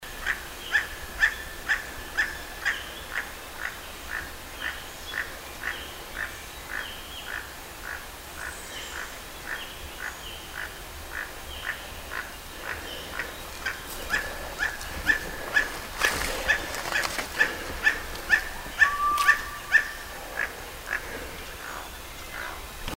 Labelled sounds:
Emerald Toucanet (Aulacorhynchus prasinus)
- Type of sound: call
- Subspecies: virescens
- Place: Guatemala Finca Las Nubes, forest above the coffee plantation, Guatemala
- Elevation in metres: 1900
- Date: 2013-03-07 09:00